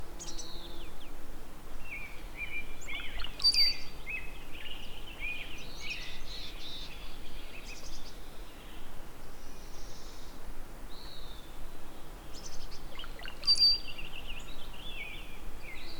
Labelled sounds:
Brown-headed Cowbird (Molothrus ater)
- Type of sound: song
- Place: Antelope Valley, Sierra County, California, United States
- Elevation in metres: 1500
- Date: 2012-06-20 09:46